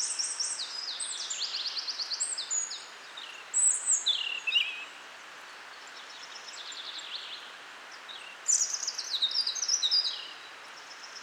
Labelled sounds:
Eurasian Wren (Troglodytes troglodytes)
- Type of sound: song